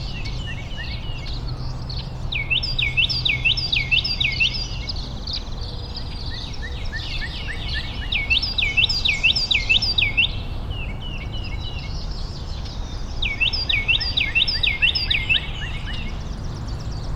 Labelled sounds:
Carolina Wren (Thryothorus ludovicianus)
- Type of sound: song